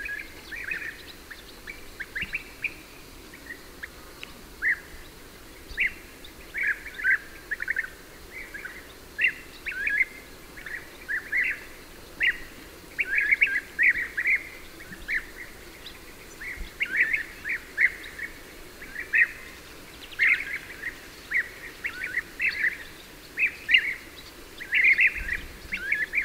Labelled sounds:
European Bee-eater (Merops apiaster)
- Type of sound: call